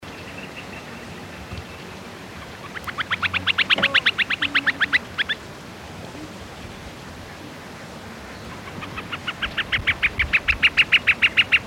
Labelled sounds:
Jameson's Snipe (Gallinago jamesoni)
- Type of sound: call, song
- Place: Pichincha: sw-slope of Volcán Corazon, Ecuador
- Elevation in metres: 3870
- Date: 1995-01-23 18:55